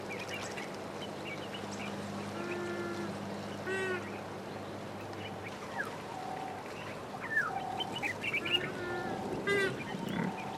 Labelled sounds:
African Swamphen (Porphyrio madagascariensis)
- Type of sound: call
- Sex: female, male
- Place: Grahamstown, Western District, Eastern Cape, South Africa
- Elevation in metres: 440
- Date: 2019-08-09 08:00
- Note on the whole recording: What I presume is a pair were calling from thick reeds each time one of the birds went to that area. The female may have been sitting on a nest in those reeds. One of them starts with the 2 note call with the last note going up and the mate responds immediately with a low grunt. This carried on for ages. I have cut the intervals out between the calls as there were a lot of other birds calling at that time from the reeds in a flooded pan alongside a river